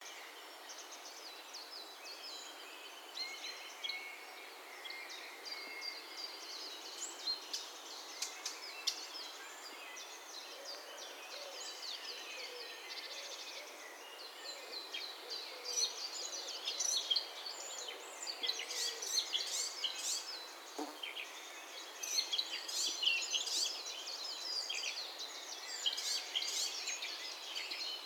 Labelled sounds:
Eurasian Blackcap (Sylvia atricapilla)
- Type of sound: song
- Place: Gemeinde Schlins (near Schlins), Feldkirch, Vorarlberg, Austria
- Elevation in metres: 550
- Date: 2014-04-08
- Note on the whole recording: edge of a forest, two males and a third bird, probably a female, were present in close proximity, recording with ZOOM H2 44,1kHz 16bit, a couple of Meter distance, Audacity: Highpass Filter 1000Hz 6db + 300Hz 48db